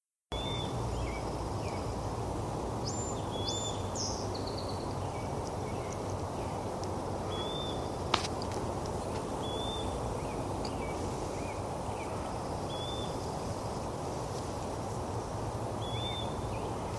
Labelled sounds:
Western Wood Pewee (Contopus sordidulus)
- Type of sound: winter call
- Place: Oregon (near Portland), Multnomah County, Oregon, United States
- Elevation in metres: 130
- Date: 2017-05-19 20:16
- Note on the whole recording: Western Wood-Pewee, giving the call typically only heard on their wintering grounds. -EDIT I was originally not 100% confident of the ID, but it was confirmed as such the next day. Thanks Eric and Jay! Original note: This is either a Western Wood-Pewee (Contopus sordidulus) or Eastern Wood-Pewee (Contopus virens). I recorded it as it called from the top of a tall tree, in the evening just before sunset. Western is far more likely at this location, however the call seems atypical for this species. I have heard Eastern Wood-Pewees which gave a call similar to this. I am soliciting opinions as to whether this vocalization is within the range of variation of Western Wood-Pewee